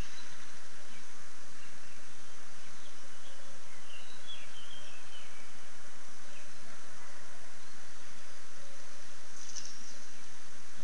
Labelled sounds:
Common Swift (Apus apus)
- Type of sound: flight call